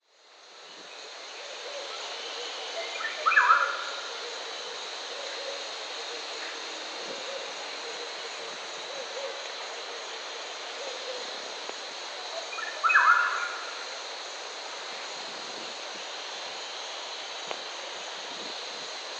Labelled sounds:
Green-headed Oriole (Oriolus chlorocephalus)
- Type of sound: song
- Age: adult
- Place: Main Gate, Shimba Hills NR, Kwale County, Kenya
- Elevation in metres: 400
- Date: 2019-12-10 07:32
- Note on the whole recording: Recorded on iPhone 5s; amplified, high and low-pass filters applied to reduce traffic and background insect noise